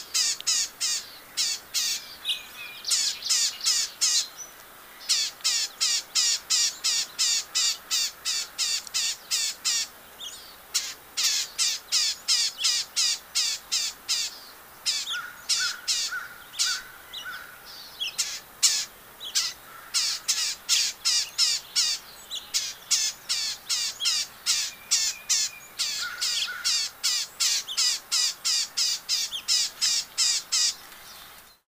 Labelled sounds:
Bell's Vireo (Vireo bellii)
- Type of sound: call